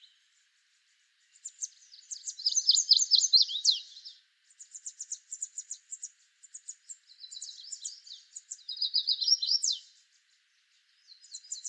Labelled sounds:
American Yellow Warbler (Setophaga aestiva)